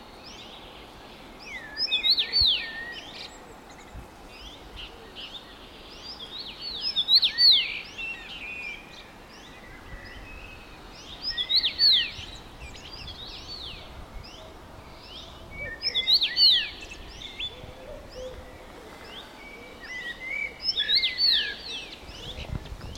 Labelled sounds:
Common Rosefinch (Carpodacus erythrinus)
- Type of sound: song